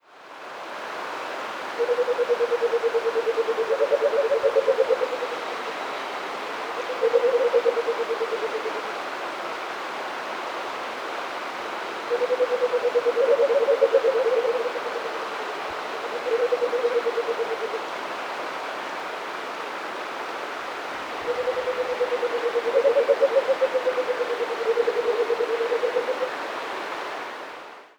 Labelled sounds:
White-browed Coucal (Centropus superciliosus)
- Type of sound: call
- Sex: female, male
- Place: Popa Falls, Namibia
- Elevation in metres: 1000
- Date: 2018-09-18 08:21
- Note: Interaction between 2 birds on small island in front of Popa Falls NWR resort restaurant. Background noise from river. A 10 second blank audio section has been removed from between the 1st and 2nd call, and also the 2nd and 3rd call. Amplification Peak -3.0dB, Noise Reduction 12dB, High Pass Filter 300hz 12dB